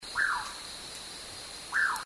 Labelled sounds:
Yucatan Poorwill (Nyctiphrynus yucatanicus)
- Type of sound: song
- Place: Tikal National Park, old airstrip, Peten, Guatemala
- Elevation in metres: 240
- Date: 2013-03-11 04:30
- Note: A distant bird in primary forest along the old airstrip